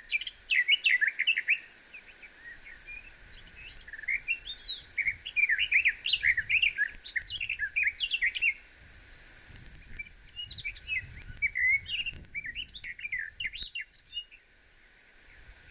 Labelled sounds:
Garden Warbler (Sylvia borin)
- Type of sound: song